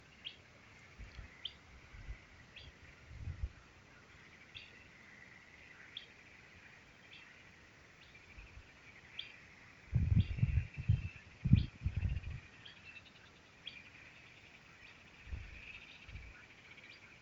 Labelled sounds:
Spotted Crake (Porzana porzana)
- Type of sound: song
- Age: adult
- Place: Tréogat, Finistère, Bretagne, France
- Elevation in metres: 10
- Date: 2019-06-26 02:43